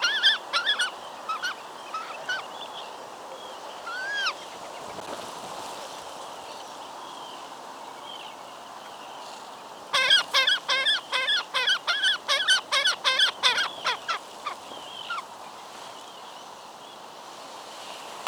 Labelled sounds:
Horned Grebe (Podiceps auritus)